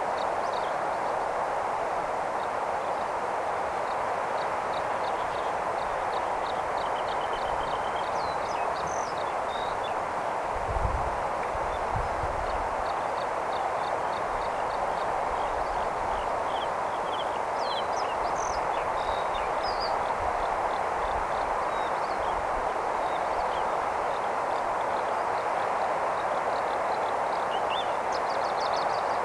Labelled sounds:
Bluethroat (Luscinia svecica)
- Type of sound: song